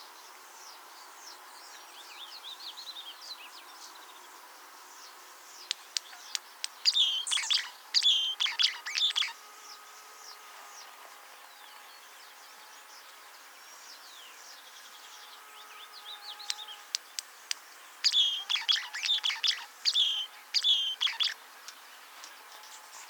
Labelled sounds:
Spot-throated Hummingbird (Thaumasius taczanowskii)
- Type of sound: song